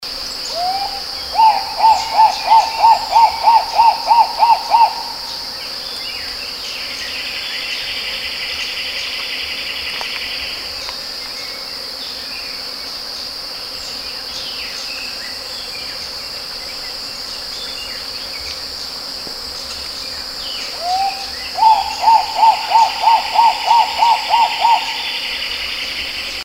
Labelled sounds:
Bannerman's Turaco (Tauraco bannermani)
- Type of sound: song
- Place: Kilum Ijim Protected Area, Lake Oku, Cameroon
- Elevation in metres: 2300
- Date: 2012-04-04
- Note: Singing from the canopy of a large tree